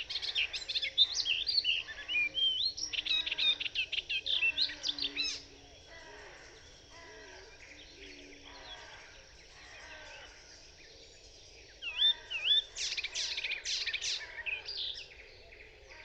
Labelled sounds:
Icterine Warbler (Hippolais icterina)
- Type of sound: song